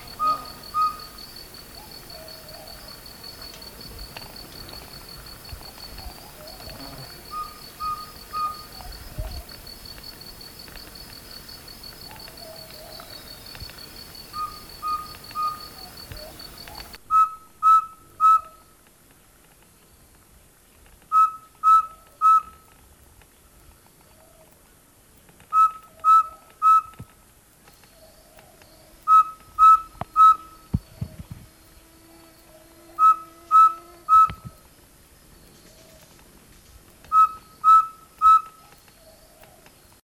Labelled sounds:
Subtropical Pygmy Owl (Glaucidium parkeri)
- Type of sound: song